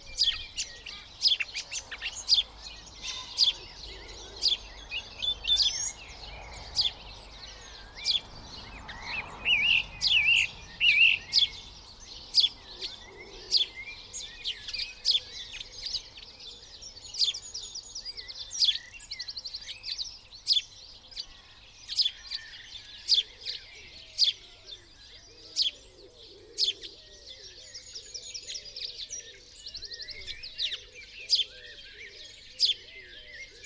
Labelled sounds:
Song Thrush (Turdus philomelos)
- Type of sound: song